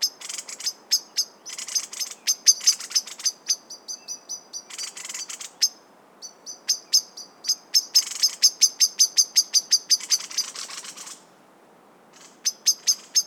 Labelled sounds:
Common Blackbird (Turdus merula)